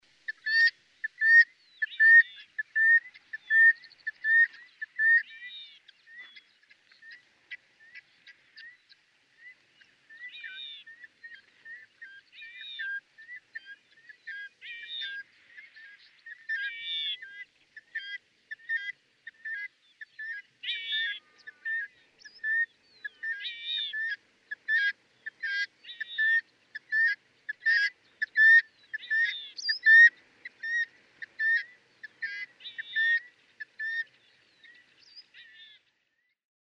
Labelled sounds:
Helmeted Guineafowl (Numida meleagris)
- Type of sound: song
- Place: Chelmsford Nature Reserve, Kwazulu-Natal, South Africa
- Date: 2014-10-26 07:00